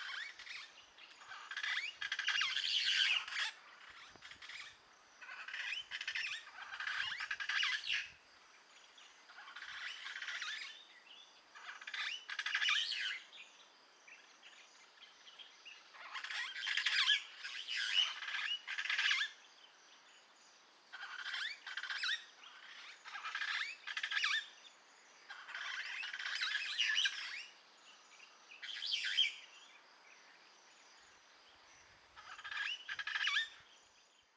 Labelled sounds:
Long-tailed Glossy Starling (Lamprotornis caudatus)
- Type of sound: song